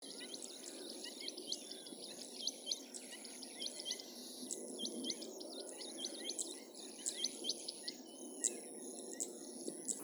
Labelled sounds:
Rain Quail (Coturnix coromandelica)
- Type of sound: song
- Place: Panje, Uran, Raigad, Maharashtra, India
- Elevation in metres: 0
- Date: 2019-07-20 08:30